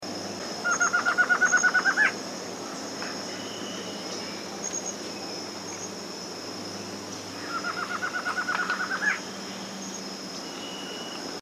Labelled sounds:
Black-crowned Antshrike (Thamnophilus atrinucha)
- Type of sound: song
- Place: La Selva biological station, Heredia, Costa Rica
- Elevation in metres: 60
- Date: 2019-02-01